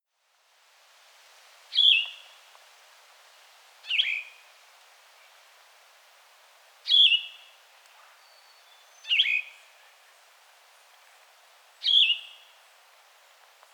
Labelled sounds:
Yellow-throated Vireo (Vireo flavifrons)
- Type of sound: song
- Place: Crow's Nest Natural Area Preserve, Stafford County, Virginia, United States
- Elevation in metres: 50
- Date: 2017-06-10 13:30
- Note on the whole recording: Field Number: VA2017 JRS 24; close and visible, ~15 ft away